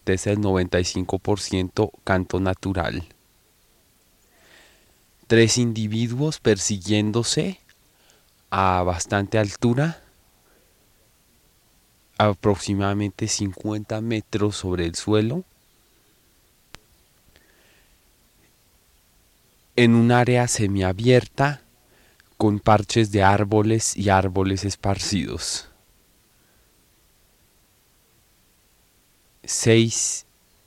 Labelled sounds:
Golden-bellied Starfrontlet (Coeligena bonapartei)
- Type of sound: song